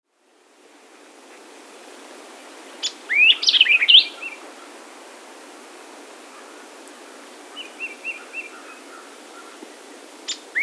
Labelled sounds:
White-eyed Vireo (Vireo griseus)
- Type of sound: song
- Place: Meridian, Bosque County, Texas, United States
- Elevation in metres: 300
- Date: 2018-07-10
- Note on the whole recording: 250 hz high pass and volume normalized